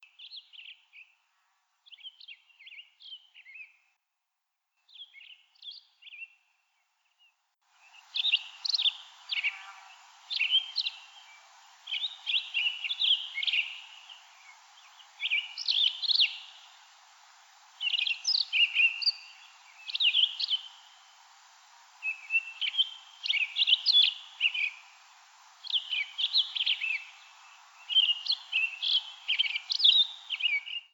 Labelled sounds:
Townsend's Solitaire (Myadestes townsendi)
- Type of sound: song
- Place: Dry Canyon, Cache Co., UT, United States
- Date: 2011-10-23 11:00